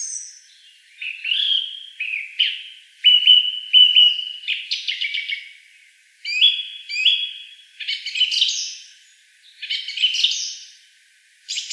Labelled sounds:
Song Thrush (Turdus philomelos)
- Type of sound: song